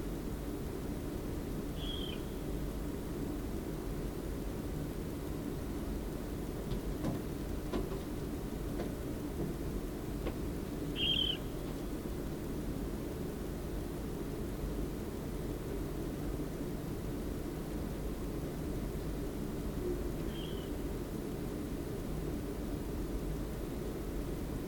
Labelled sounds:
Dunlin (Calidris alpina)
- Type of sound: flight call